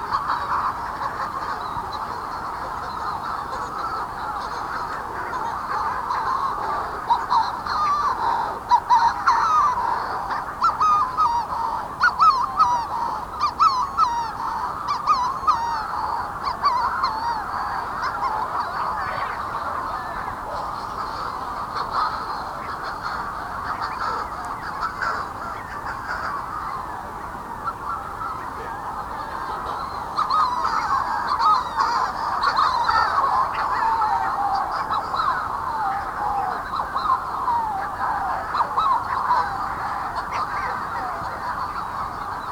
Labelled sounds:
Manx Shearwater (Puffinus puffinus)